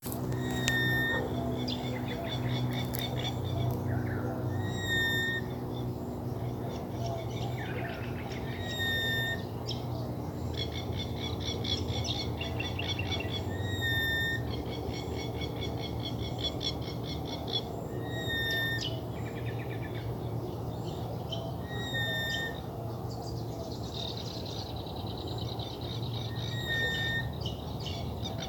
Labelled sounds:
Mangrove Robin (Peneothello pulverulenta)
- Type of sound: song
- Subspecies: alligator
- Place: Charles Darwin University, Darwin Municipality, Northern Territory, Australia
- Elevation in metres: 10
- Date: 2021-04-18 07:28